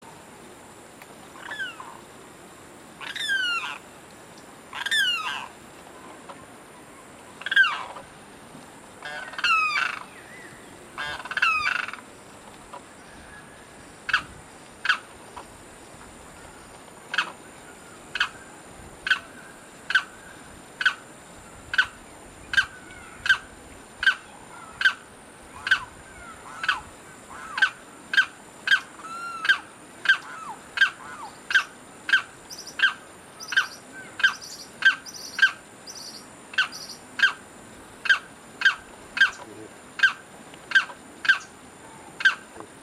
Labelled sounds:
Limpkin (Aramus guarauna)
- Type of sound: alarm call, song
- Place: Laguna el Jocotal, El Tránsito, San Miguel, El Salvador
- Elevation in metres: 30
- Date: 2014-09-15 12:07